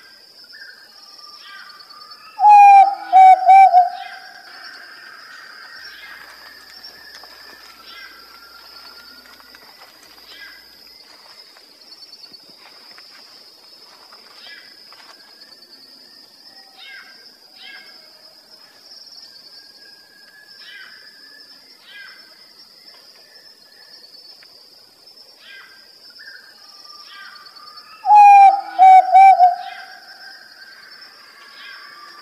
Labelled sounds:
Yellow-legged Tinamou (Crypturellus noctivagus)
- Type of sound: song